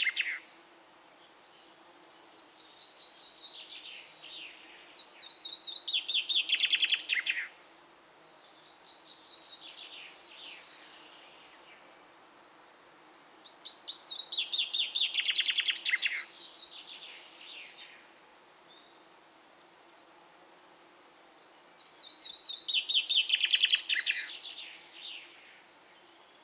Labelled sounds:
Common Chaffinch (Fringilla coelebs)
- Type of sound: song